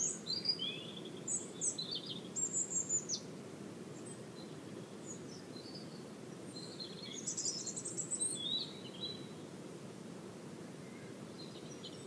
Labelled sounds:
European Robin (Erithacus rubecula)